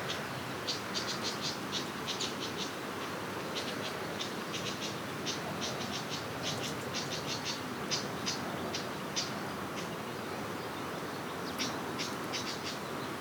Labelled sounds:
Eurasian Reed Warbler (Acrocephalus scirpaceus)
- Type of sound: call